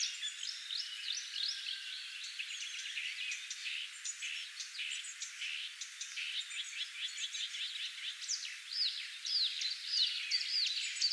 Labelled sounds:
Marsh Warbler (Acrocephalus palustris)
- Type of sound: song
- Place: Gmina Nowy Żmigród (near Nowy Żmigród), jasielski, Województwo podkarpackie, Poland
- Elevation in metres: 300
- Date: 2019-05-29 07:00